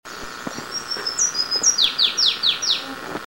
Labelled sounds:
Flavescent Warbler (Myiothlypis flaveola)
- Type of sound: song
- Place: Sao Paulo State, Brazil